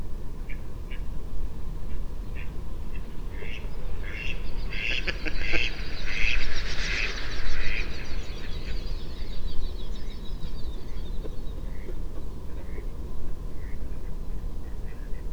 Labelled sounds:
Mallard (Anas platyrhynchos)
- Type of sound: flight call, nocturnal flight call
- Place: Arrondissement du Blanc (near Saint-Michel-en-Brenne), Indre, Centre-Val de Loire, France
- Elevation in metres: 100
- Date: 2023-11-26 07:19